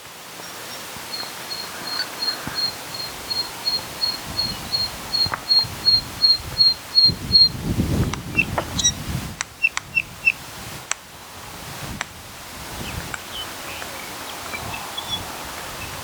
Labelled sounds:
Desert Cisticola (Cisticola aridulus)
- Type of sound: flight call
- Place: Klerksdorp, Southern DC, North West, South Africa
- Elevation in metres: 1500
- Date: 2019-02-16 10:30
- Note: Display flight call over fallow lands